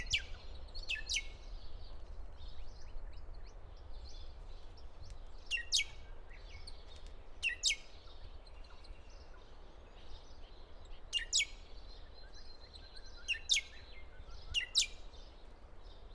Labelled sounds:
Crescent Honeyeater (Phylidonyris pyrrhopterus)
- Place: Bicheno, Glamorgan-Spring Bay Council, Tasmania, Australia
- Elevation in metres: 50
- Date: 2023-08-25 07:00